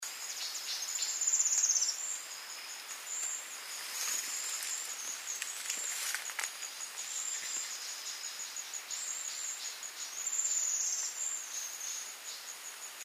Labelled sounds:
Brown-bellied Stipplethroat (Epinecrophylla gutturalis)
- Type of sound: song
- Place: Brownsweg, Brokopondo, Suriname
- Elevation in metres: 500
- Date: 2017-11-14 10:25